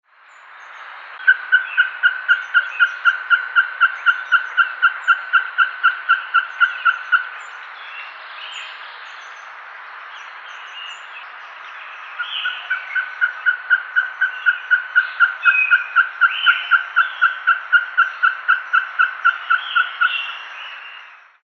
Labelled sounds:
Austral Pygmy Owl (Glaucidium nana)
- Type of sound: song
- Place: Cerro Nielol, IX Region, Chile
- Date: 2004-11-18